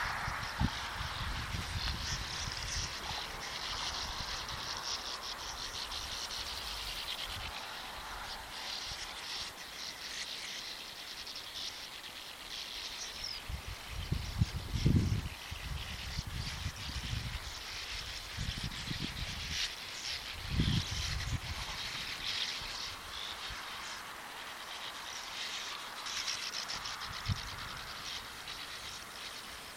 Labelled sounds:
Sand Martin (Riparia riparia)
- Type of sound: call, flight call
- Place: Stobi, Gradsko, Municipality of Gradsko, Macedonia
- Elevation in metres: 140
- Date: 2023-06-21 10:30